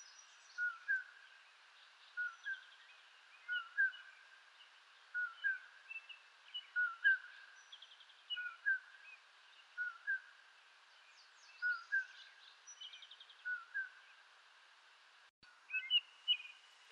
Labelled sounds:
Common Poorwill (Phalaenoptilus nuttallii)
- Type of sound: song